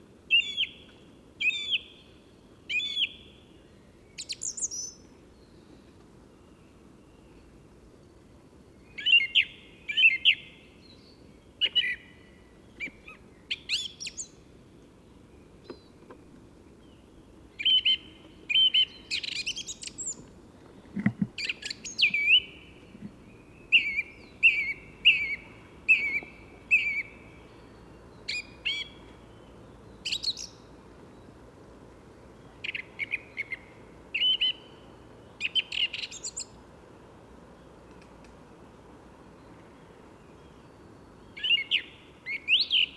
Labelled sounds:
Song Thrush (Turdus philomelos)
- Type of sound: song